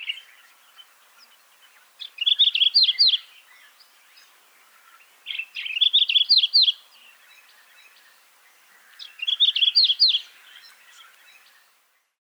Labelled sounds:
Northern Crombec (Sylvietta brachyura)
- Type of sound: song